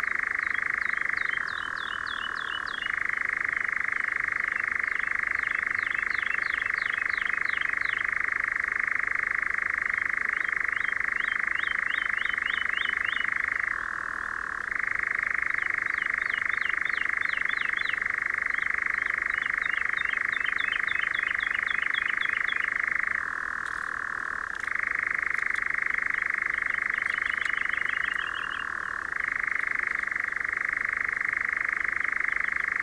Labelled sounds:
European Nightjar (Caprimulgus europaeus)
- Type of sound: song